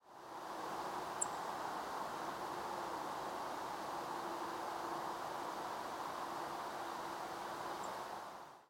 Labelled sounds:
Song Thrush (Turdus philomelos)
- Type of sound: flight call, nocturnal flight call
- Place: Arrondissement Halle-Vilvoorde (near Linkebeek), Vlaams-Brabant, Vlaams Gewest, Belgium
- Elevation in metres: 40
- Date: 2022-10-14 03:24